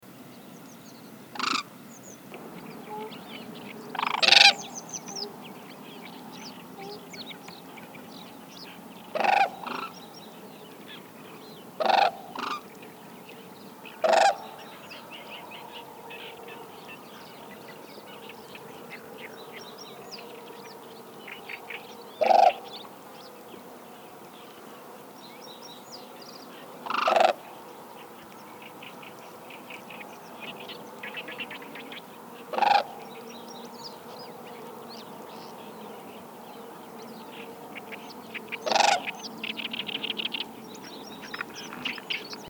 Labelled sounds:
White-naped Crane (Antigone vipio)
- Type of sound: call, pair
- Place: Bayan Nuur, Mongolia
- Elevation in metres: 950
- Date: 2017-06-03 14:39